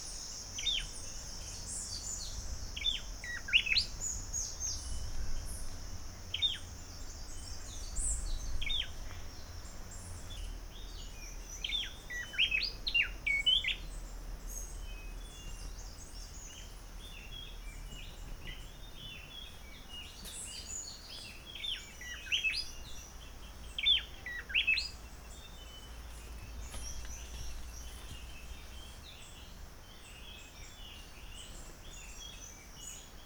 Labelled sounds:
Grey-breasted Wood Wren (Henicorhina leucophrys)
- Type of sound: song